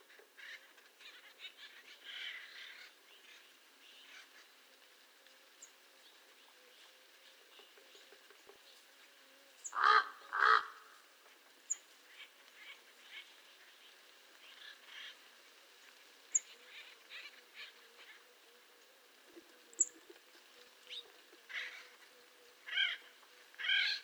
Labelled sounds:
Acorn Woodpecker (Melanerpes formicivorus)
- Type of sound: call